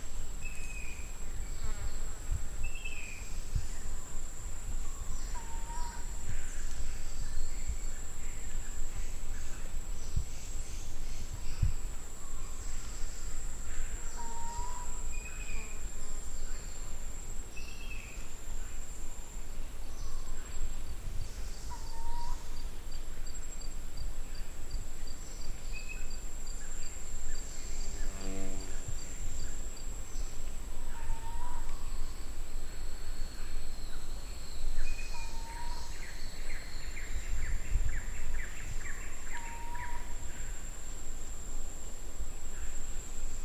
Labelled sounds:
'Maranhao-Piaui' Pygmy Tyrant (Myiornis sp)